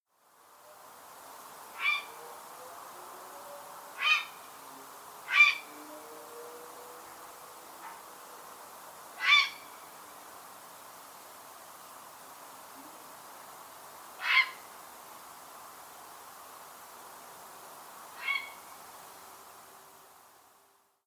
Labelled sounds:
Grey Heron (Ardea cinerea)
- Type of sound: flight call, nocturnal flight call
- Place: Lunteren, Ede, Gelderland, Netherlands
- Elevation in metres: 10
- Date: 2020-03-07 23:00